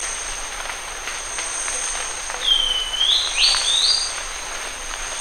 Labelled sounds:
Russet-winged Schiffornis (Schiffornis stenorhyncha)
- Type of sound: song
- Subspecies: panamensis
- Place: Darien Cana, Panama
- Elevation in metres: 600
- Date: 1995-04-15
- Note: ID certainty 100%. (Archiv. tape 28 side A track 19 seq. A)